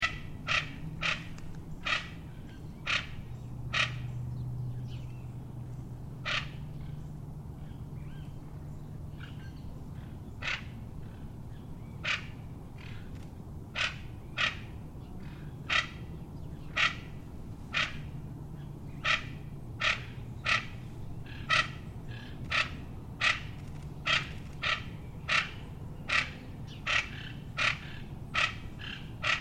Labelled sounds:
Plain Chachalaca (Ortalis vetula)
- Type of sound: call
- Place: Bentsen Rio Grande State Park, Mission, TX, United States
- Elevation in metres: 30
- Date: 2014-01-01 11:30
- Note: Flock of 20 to 30 birds moving about and calling from bushes and trees, 5 to 20 meters distant